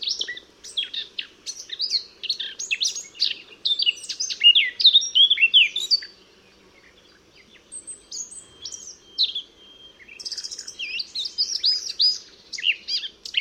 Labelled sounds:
Eurasian Blackcap (Sylvia atricapilla)
- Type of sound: song